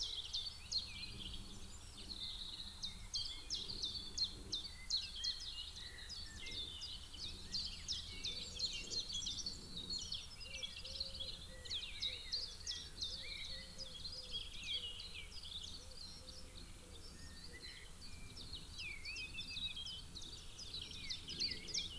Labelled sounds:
Common Chiffchaff (Phylloscopus collybita)
- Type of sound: song